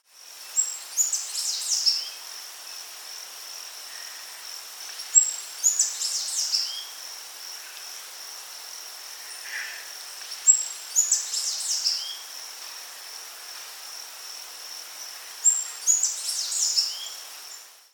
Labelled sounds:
White-vented Euphonia (Euphonia minuta)
- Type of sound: song
- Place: Talari Mountain Lodge, Costa Rica
- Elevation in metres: 850
- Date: 2019-07-21 09:00
- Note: Used a high-pass filter as the El General River was always a constant! It had the same rhythm as a Bay-headed Tanager I had recorded earlier, but it lacked the wheezy quality; this was much squeakier! Several have suggested White-vented Euphonia, so that's what I'm going with for now